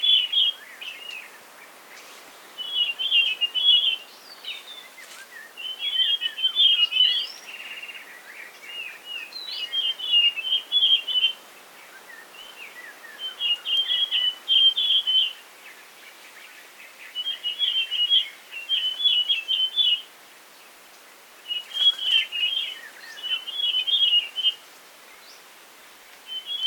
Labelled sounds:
Archer's Ground Robin (Cossypha archeri)
- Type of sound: song
- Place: Bufumbira (near Kisoro), Kisoro, Western Region, Uganda
- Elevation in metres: 2700
- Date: 2018-07-13 00:00